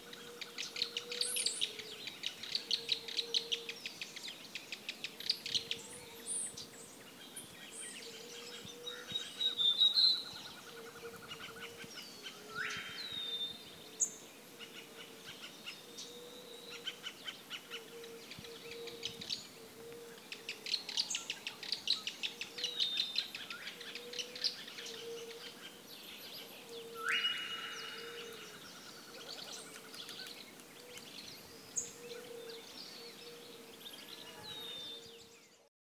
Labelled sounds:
Tawny-crowned Pygmy Tyrant (Euscarthmus meloryphus)
- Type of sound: song